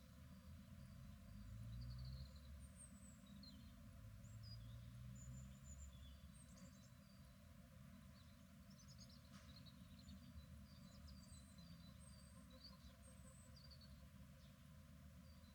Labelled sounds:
Song Thrush (Turdus philomelos)